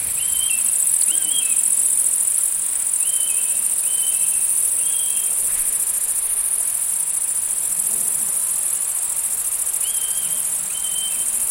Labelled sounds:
Common Buzzard (Buteo buteo)
- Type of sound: call
- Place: Angarnsjöängen, Vallentuna, Stockholm County, Sweden
- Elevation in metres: 20
- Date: 2017-08-02 12:00
- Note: Buzzard-like bird seen, most likely the source of the call. Also Circus aeruginosus, Accipiter nisus and Buteo buteo in vicinity